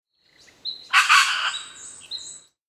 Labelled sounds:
Red Wattlebird (Anthochaera carunculata)
- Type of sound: call
- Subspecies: carunculata
- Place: Royal National Park, New South Wales, Australia
- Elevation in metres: 100
- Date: 2013-04-09 08:30